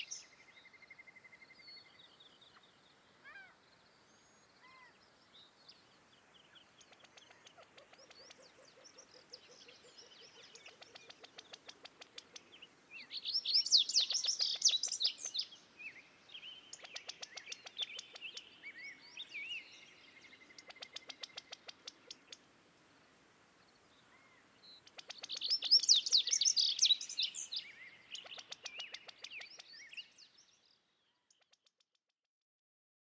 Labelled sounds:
Lazuli Bunting (Passerina amoena)
- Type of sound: song